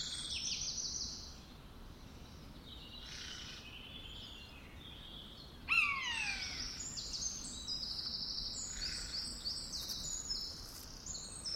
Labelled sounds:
Common Buzzard (Buteo buteo)
- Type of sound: call